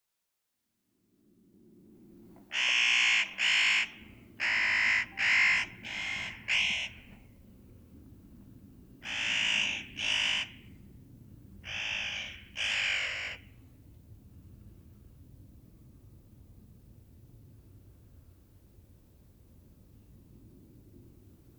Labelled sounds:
Spotted Nutcracker (Nucifraga caryocatactes)
- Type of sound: call
- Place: Rotlia Stange, County of Hedmark, Norway
- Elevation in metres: 150
- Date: 2013-10-19 14:00